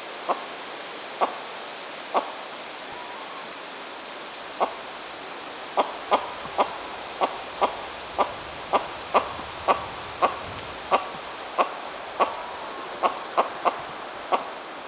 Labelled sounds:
Western Capercaillie (Tetrao urogallus)
- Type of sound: alarm call